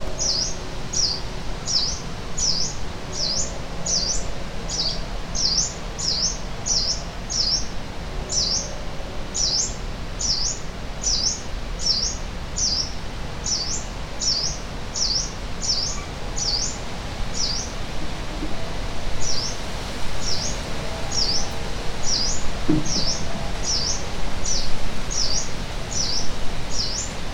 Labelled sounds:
Yellow-browed Warbler (Phylloscopus inornatus)
- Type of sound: call
- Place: Dongzhai Nature Reserve, Henan Province, China
- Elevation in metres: 180
- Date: 2017-04-30 12:00